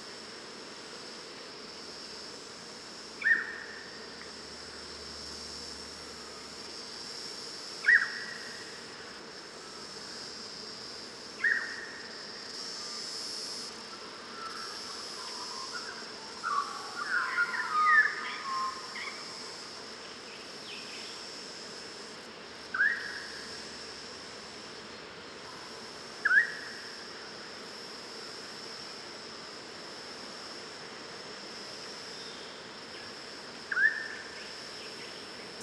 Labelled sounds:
Little Friarbird (Philemon citreogularis)
- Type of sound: call